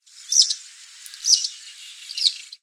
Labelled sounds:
Citrine Wagtail (Motacilla citreola)
- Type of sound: call
- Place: Thaton, Chiang Mai, Thailand
- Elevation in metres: 440
- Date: 2016-03-05 17:00